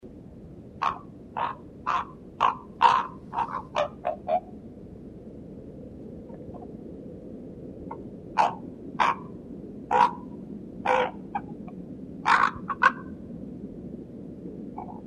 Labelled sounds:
Northern Raven (Corvus corax)
- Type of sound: song
- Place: Kultuk, Slyudyansky District, Irkutsk Oblast, Russian Federation
- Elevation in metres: 460
- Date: 2013-03-15 13:30